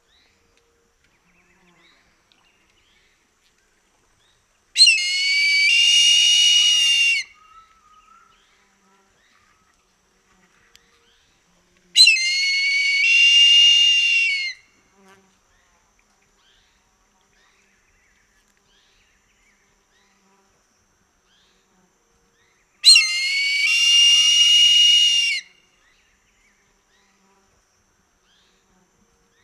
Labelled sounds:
Black-collared Hawk (Busarellus nigricollis)
- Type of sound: call